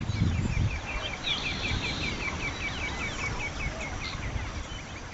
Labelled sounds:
Caribbean Hornero (Furnarius longirostris)
- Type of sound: song
- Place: Bachaquero, Venezuela
- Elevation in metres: 10
- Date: 2011-03-16